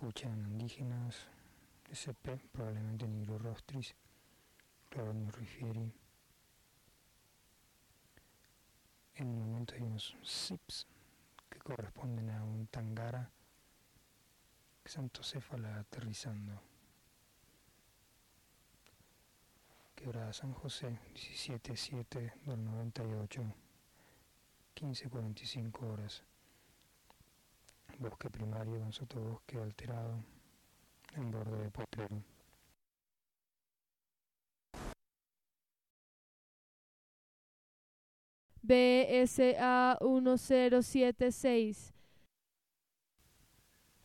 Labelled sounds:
Black-billed Mountain Toucan (Andigena nigrirostris)
- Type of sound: song